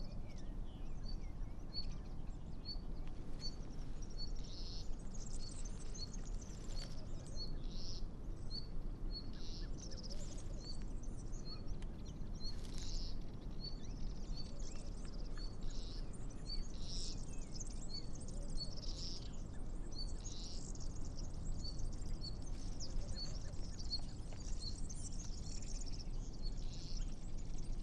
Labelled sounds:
Moussier's Redstart (Phoenicurus moussieri)